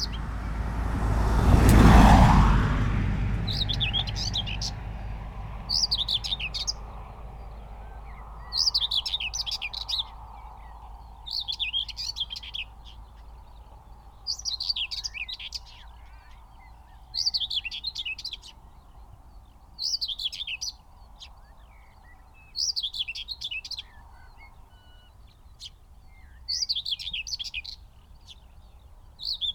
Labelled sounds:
Common Whitethroat (Curruca communis)
- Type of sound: song